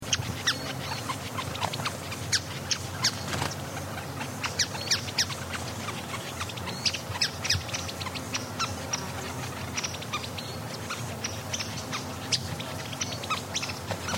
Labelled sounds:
White-throated Tyrannulet (Mecocerculus leucophrys)
- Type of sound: call
- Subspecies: leucophrys
- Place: Southwestern slope of Cerro Campamentito, Chuquisaca, Bolivia
- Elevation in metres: 2700
- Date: 1992-03-24